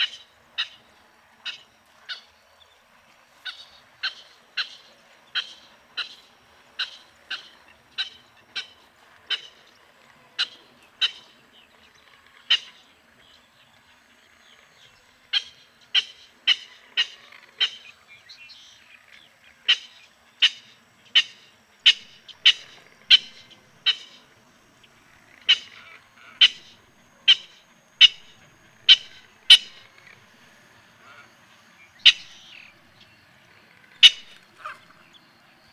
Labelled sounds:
King Rail (Rallus elegans)
- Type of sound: call